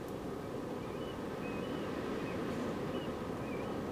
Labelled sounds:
Eurasian Stone-curlew (Burhinus oedicnemus)
- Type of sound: nocturnal flight call
- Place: Maubeuge, Nord, Hauts-de-France, France
- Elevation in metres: 150
- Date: 2022-04-06 01:14